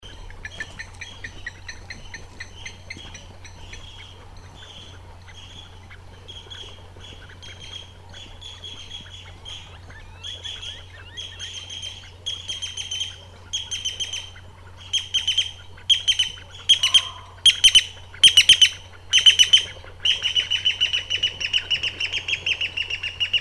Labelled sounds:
Blacksmith Lapwing (Vanellus armatus)
- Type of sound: alarm call, call
- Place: Mahove Tent Camp, Gonarezhou National Park, Zimbabwe
- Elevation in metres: 170
- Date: 2016-06-28 16:00